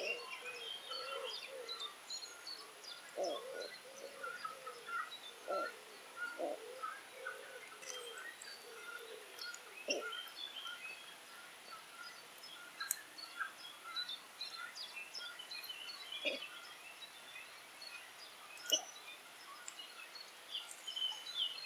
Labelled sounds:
Water Rail (Rallus aquaticus)
- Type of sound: call